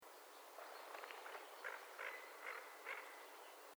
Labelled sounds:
Tufted Duck (Aythya fuligula)
- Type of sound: alarm call
- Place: NSG Kirchheimer Wasen, Baden-Württemberg, Germany
- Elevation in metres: 180
- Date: 2014-02-23
- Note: Late morning. Humans approach waters' edge; two ducks take off and call